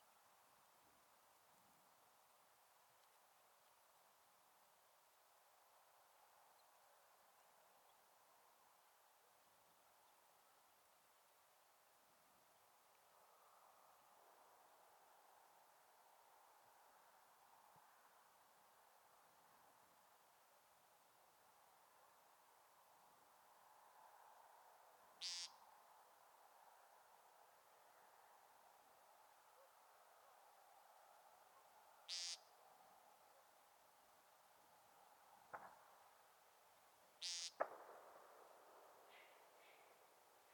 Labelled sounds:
American Woodcock (Scolopax minor)
- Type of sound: call